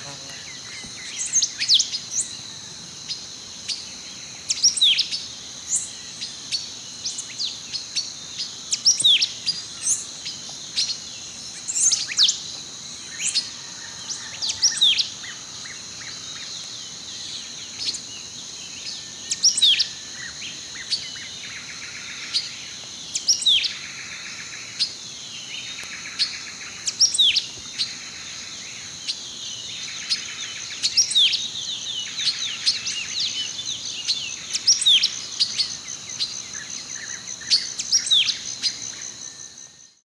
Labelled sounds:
White-lored Euphonia (Euphonia chrysopasta)